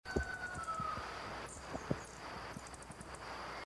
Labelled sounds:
Chestnut-bellied Hummingbird (Saucerottia castaneiventris)
- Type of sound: call
- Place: Soata (Reserva de Aves para Amazilia castaneiventris y Macroagelaius), Colombia
- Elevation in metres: 1900
- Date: 2010-02-04 08:00